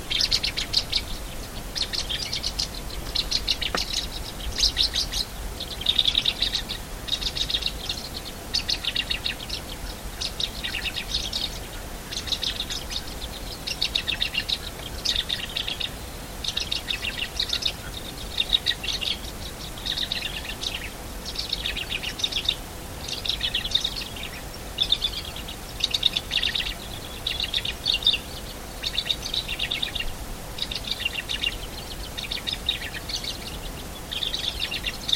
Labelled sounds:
Melodious Lark (Mirafra cheniana)
- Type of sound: song